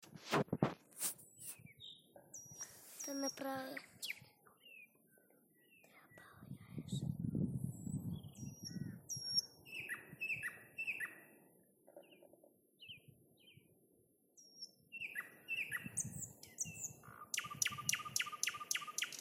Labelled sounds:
Thrush Nightingale (Luscinia luscinia)
- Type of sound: song
- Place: Pervomaiske, Mykolaiv Oblast, Ukraine
- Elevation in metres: 80
- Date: 2021-05-10 10:30
- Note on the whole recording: Запись не была изменена. Место обитания: лесополоса. Положение птицы на расстоянии 3-4 метров от земли